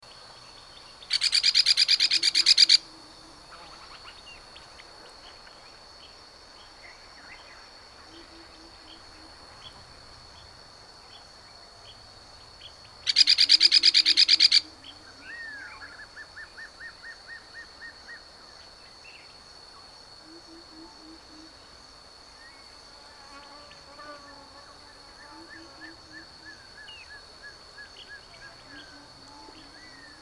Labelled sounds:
Cardinal Woodpecker (Dendropicos fuscescens)
- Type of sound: call, song
- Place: Mwekera Forestry College, Kitwe, Copperbelt, Zambia
- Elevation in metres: 1200
- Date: 2023-10-14